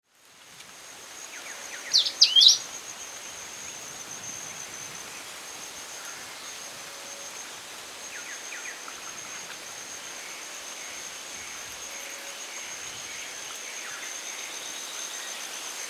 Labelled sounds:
Forest Elaenia (Myiopagis gaimardii)
- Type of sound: song
- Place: Ouanary aircraft and digue, French Guiana
- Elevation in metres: 2
- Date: 2010-03-11